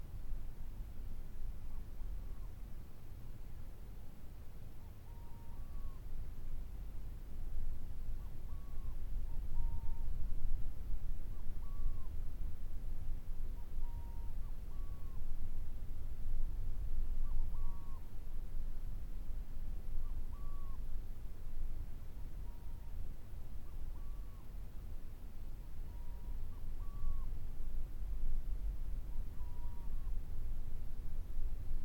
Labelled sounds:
Burrowing Owl (Athene cunicularia)
- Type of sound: song
- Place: Texas (near Fort Davis), Jeff Davis County, Texas, United States
- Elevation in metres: 2200
- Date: 2017-04-15 20:00
- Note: Recorded in the evening in the Davis Mountains in West Texas. April 2017. Is this a duet of Burrowing Owls? Thanks, Tom